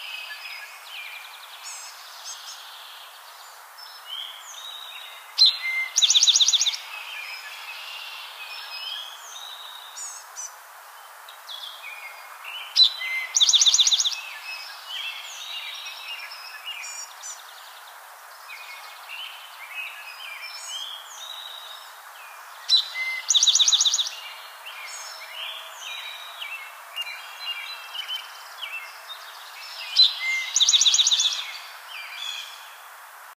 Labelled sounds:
Eastern Towhee (Pipilo erythrophthalmus)
- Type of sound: song